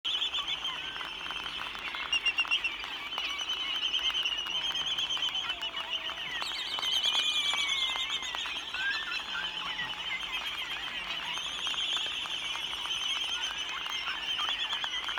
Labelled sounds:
Laysan Albatross (Phoebastria immutabilis)
- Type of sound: call
- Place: Kure Atoll, United States
- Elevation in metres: 1
- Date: 2020-11-18 07:30